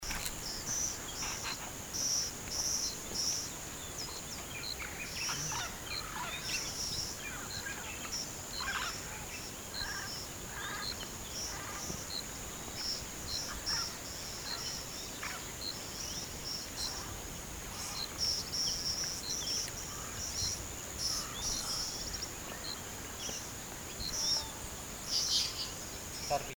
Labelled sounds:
Neotropical Palm Swift (Tachornis squamata)
- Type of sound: flight call
- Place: Puerto Lopez, Meta, Colombia
- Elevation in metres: 170
- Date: 2013-03-06 09:00